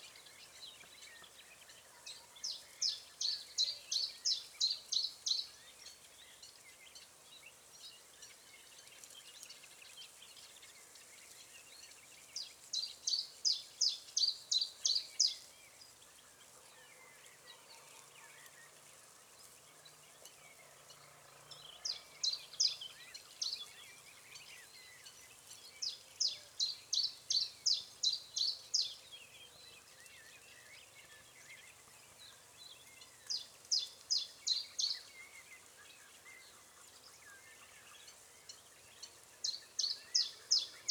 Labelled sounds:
Common Chiffchaff (Phylloscopus collybita)
- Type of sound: song